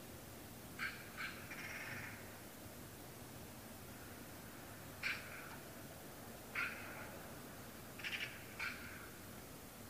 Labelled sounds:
Eurasian Magpie (Pica pica)
- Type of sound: call
- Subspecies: pica
- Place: IJsselstein, IJsselstein, Utrecht, Netherlands
- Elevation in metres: 0
- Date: 2020-10-11 07:00